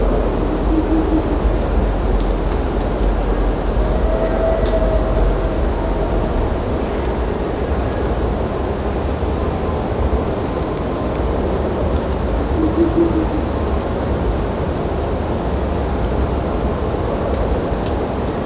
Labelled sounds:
Ural Owl (Strix uralensis)
- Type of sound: song
- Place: Slyudyansky District, Buryatia, Russian Federation
- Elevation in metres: 500
- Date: 2019-06-20 05:00